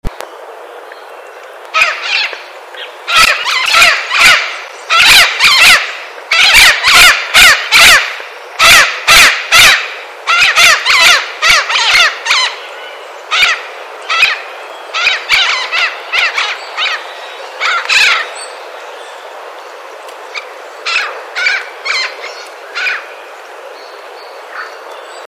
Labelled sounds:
Vinaceous-breasted Amazon (Amazona vinacea)
- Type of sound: call
- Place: Campos do Jordao State Park, Sao Paulo state, Brazil
- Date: 2010-08-23 06:20